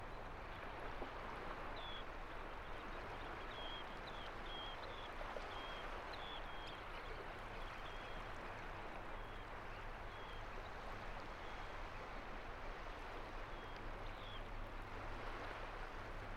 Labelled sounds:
Dunlin (Calidris alpina)
- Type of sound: call, flight call
- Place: Kugelbake, Cuxhaven, Niedersachsen, Germany
- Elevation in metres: 10
- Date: 2022-12-22 12:30